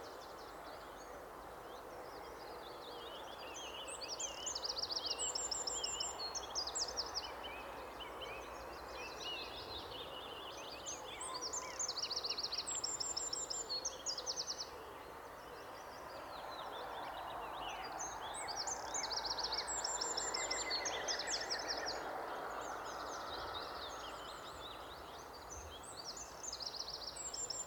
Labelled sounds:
Eurasian Wren (Troglodytes troglodytes)